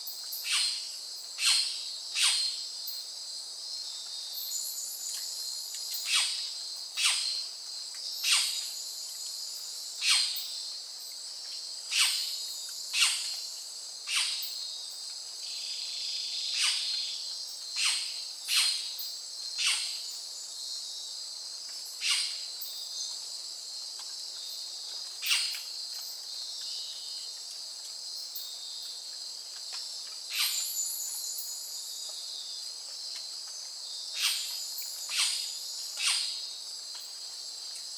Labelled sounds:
Barred Owlet-nightjar (Aegotheles bennettii)
- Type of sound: Calls